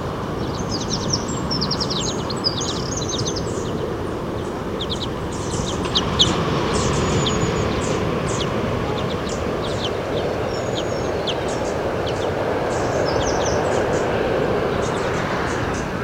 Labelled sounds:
Lesser Redpoll (Acanthis cabaret)
- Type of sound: flight call